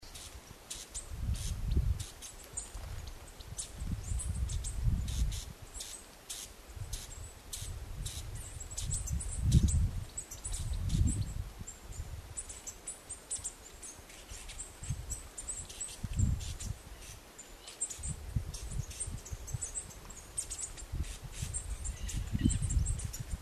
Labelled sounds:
Black-headed Hemispingus (Pseudospingus verticalis)
- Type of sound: call, song
- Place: Bosque Protector Cooperativa Jima, Gualaquiza, Morona Santiago, Ecuador
- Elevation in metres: 3000
- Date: 2013-04-16 07:00
- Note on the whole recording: Varias aves (+ - 8) buscando alimento activamente en la copa del algunos árboles de mediano tamaño (4 - 8 m) presentes en el páramo. Esta ave es común en este sector